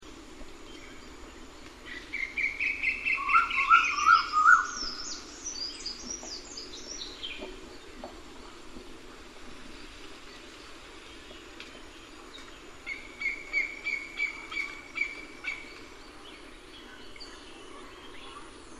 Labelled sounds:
Asian Koel (Eudynamys scolopaceus)
- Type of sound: call
- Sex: female, male
- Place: Betki-Khandola, North Goa, Goa, India
- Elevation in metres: 50
- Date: 2014-11-16 17:00